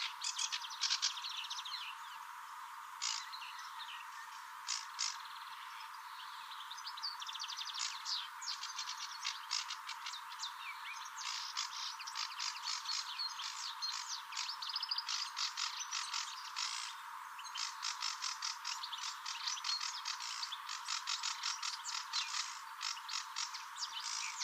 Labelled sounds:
Sedge Warbler (Acrocephalus schoenobaenus)